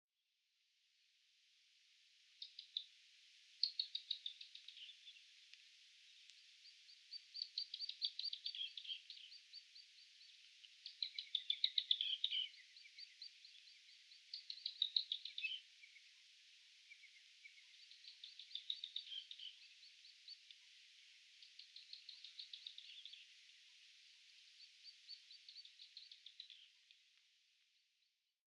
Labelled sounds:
Bar-throated Apalis (Apalis thoracica)
- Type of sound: duet, song
- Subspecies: capensis
- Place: Overberg DC (near Ouplaas), Overberg District Municipality, Western Cape, South Africa
- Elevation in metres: 20
- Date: 2022-12-04 08:10